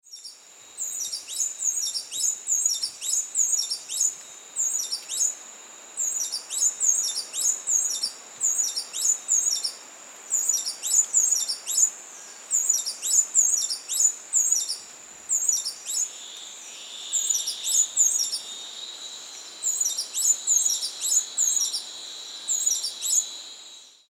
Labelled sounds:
Little Hermit (Phaethornis longuemareus)
- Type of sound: song
- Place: Awala-Yalimapo, Coswine, French Guiana
- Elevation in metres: 9
- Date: 2010-01-14